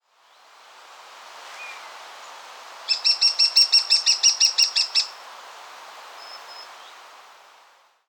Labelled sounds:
Lesser Spotted Woodpecker (Dryobates minor)
- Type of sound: call
- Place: Saint-Pavace, Sarthe, Pays de la Loire, France
- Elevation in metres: 50
- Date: 2022-08-06 10:30